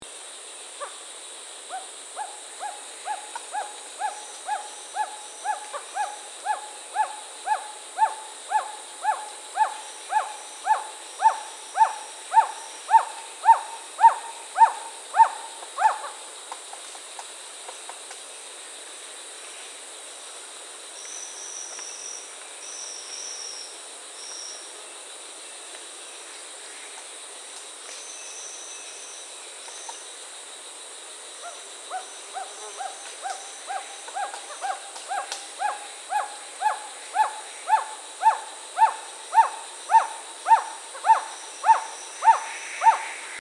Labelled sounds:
Slaty-tailed Trogon (Trogon massena)
- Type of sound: song
- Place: Humedal del Yalare, Esmeraldas, Ecuador
- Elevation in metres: 30
- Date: 2008-01-18 11:50